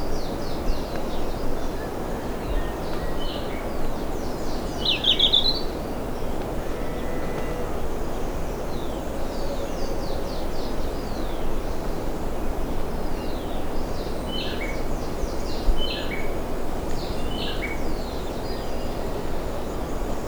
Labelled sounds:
Choco Tyrannulet (Zimmerius albigularis)
- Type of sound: dawn song
- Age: adult
- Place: Distrito Metropolitano de Quito, Pichincha, Parroquia Nanegalito, Nueva Granada, Hacienda Los Yumbos, Ecuador
- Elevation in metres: 1600
- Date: 2024-01-07 06:13